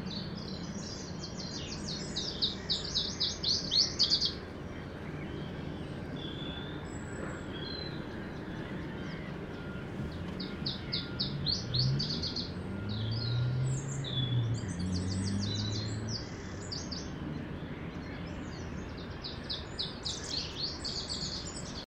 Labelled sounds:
Iberian Chiffchaff (Phylloscopus ibericus)
- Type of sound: song